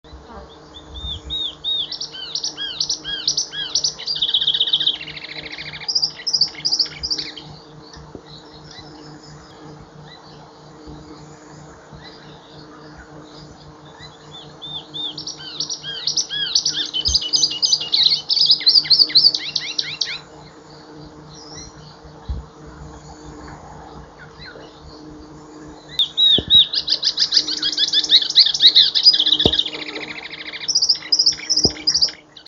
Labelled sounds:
Grey Seedeater (Sporophila intermedia)
- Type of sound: song
- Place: Rio Uraricoara, Roraima, Brazil
- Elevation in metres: 70
- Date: 2003-08-15 12:00